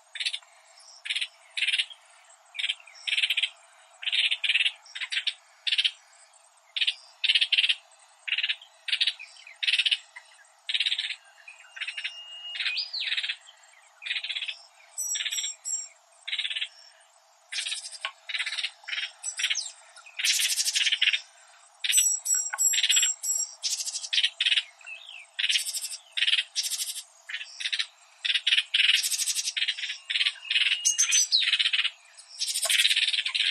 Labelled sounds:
Light-vented Bulbul (Pycnonotus sinensis)